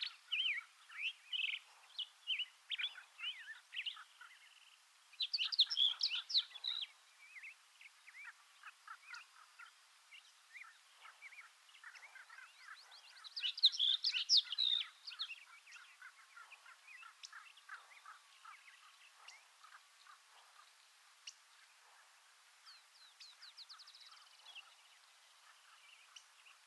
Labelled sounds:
Bell's Sparrow (Artemisiospiza belli)
- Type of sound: song